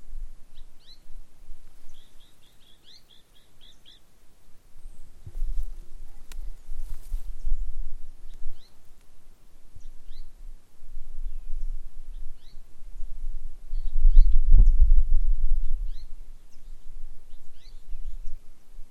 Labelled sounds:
Azara's Spinetail (Synallaxis azarae)
- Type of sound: call